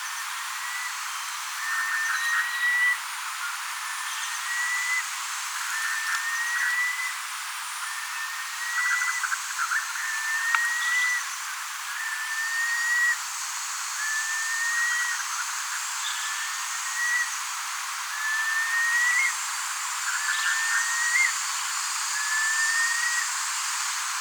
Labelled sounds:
African Harrier-Hawk (Polyboroides typus)
- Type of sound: song
- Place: Jozani Forest NP, Kusini, Unguja South Region, Tanzania
- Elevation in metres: 20
- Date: 2021-01-20 11:02